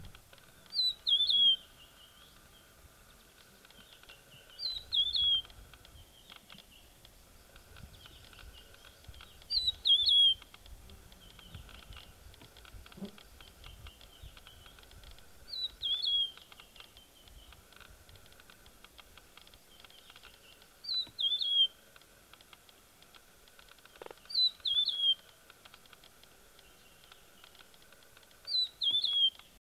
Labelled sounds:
Rufous-naped Lark (Mirafra africana)
- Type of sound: song
- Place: Grahamstown, Western District, Eastern Cape, South Africa
- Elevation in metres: 440
- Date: 2015-01-25 09:00
- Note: Birding seen singing from the top of a tree